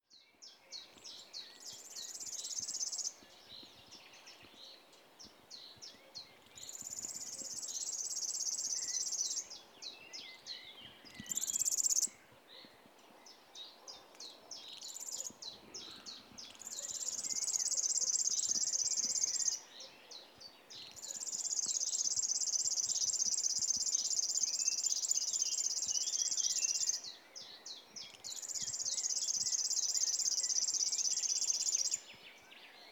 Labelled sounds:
River Warbler (Locustella fluviatilis)
- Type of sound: song
- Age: adult
- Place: Gmina Pakość, Powiat inowrocławski, kujawsko-pomorskie, Poland
- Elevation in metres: 80
- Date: 2020-05-26 09:00
- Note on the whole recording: The edge of riparian forest. Singing from upper branches of the shrub